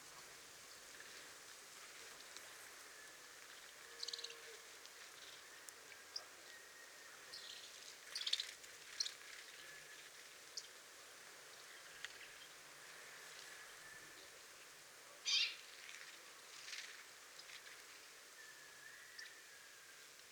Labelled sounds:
Pine Bunting (Emberiza leucocephalos)